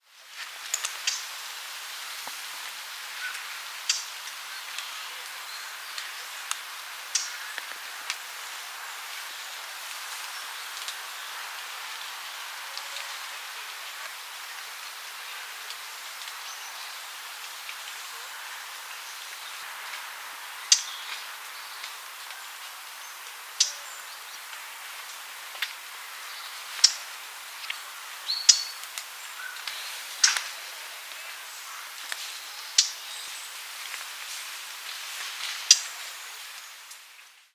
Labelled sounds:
Blyth's Reed Warbler (Acrocephalus dumetorum)
- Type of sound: call
- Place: Den Burg, Texel, Noord-Holland, Netherlands
- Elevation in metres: 0
- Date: 2019-11-09 13:00